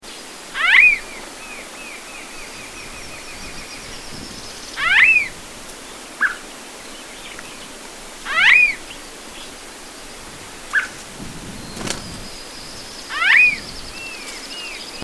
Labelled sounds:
Rufous-capped Antshrike (Thamnophilus ruficapillus)
- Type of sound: chamado
- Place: Pico da Bandeira, Dores do Rio Preto-ES, Espírito Santo, Brazil
- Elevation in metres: 2195
- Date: 2016-09-23 06:05